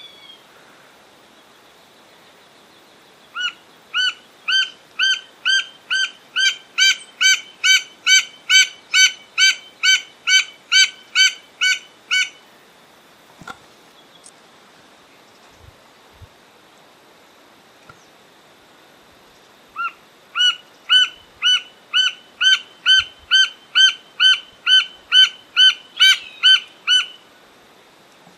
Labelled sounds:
Green-barred Woodpecker (Colaptes melanochloros)